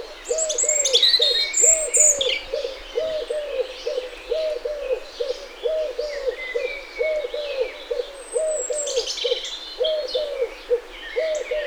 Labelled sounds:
Eurasian Collared Dove (Streptopelia decaocto)
- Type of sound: song